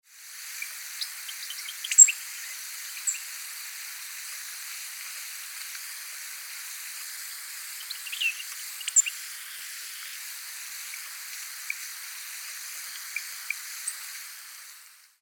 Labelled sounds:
Fire-eyed Diucon (Pyrope pyrope)
- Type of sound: song
- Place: PN Lago Puelo, Chubut, Argentina